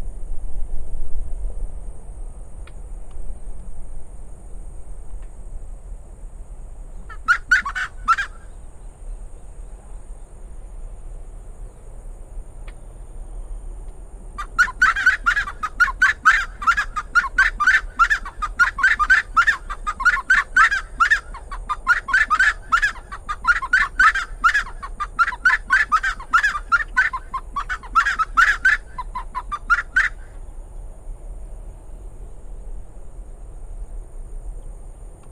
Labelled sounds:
Russet-naped Wood Rail (Aramides albiventris)
- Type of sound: song